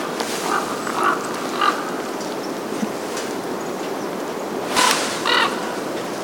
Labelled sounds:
Northern Raven (Corvus corax)
- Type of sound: call, flight call
- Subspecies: clarionensis
- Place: Sherman Pass Road/Road 22S12 junction, Sierra Nevada, Tulare County, California, United States
- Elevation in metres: 1800
- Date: 2017-09-15 10:30